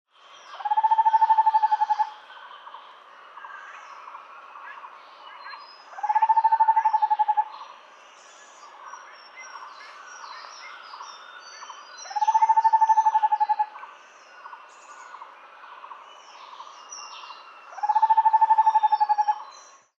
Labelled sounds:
White-browed Scimitar Babbler (Pomatorhinus schisticeps)
- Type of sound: song
- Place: Eagle Nest, Sessni area and lower, Arrunachal Pradesh, India
- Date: 2018-04-02 07:00
- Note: Alternative song